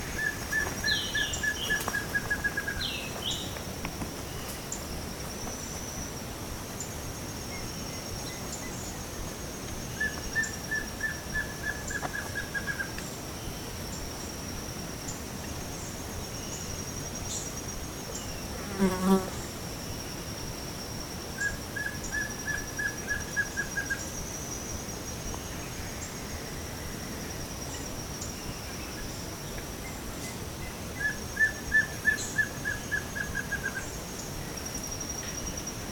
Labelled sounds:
Plain Antvireo (Dysithamnus mentalis)
- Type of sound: song
- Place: Parque Provincial Cruce Caballero, Misiones, Argentina
- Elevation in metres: 650
- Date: 2019-03-23 19:00